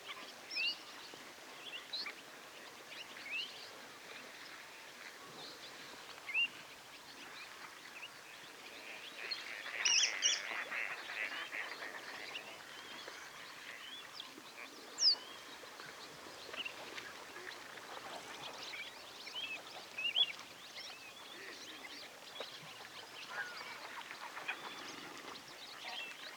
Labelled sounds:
Pacific Golden Plover (Pluvialis fulva)
- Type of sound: flight call
- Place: Zavkhan, Uvs, Mongolia
- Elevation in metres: 1100
- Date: 2022-09-05 18:30